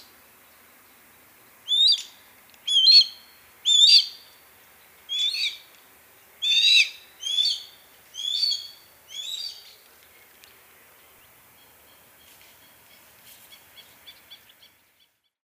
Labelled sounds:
Harris's Hawk (Parabuteo unicinctus)
- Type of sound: call